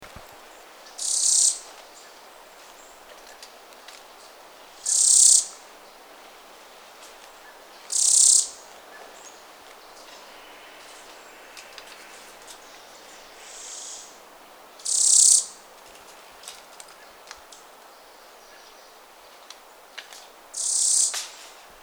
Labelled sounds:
Crescent-chested Warbler (Oreothlypis superciliosa)
- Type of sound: song
- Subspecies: sodalis
- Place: Reserva de la Chara Pinta (Tufted Jay Preserve), Sinaloa, Mexico
- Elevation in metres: 2200
- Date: 2015-04-14 11:34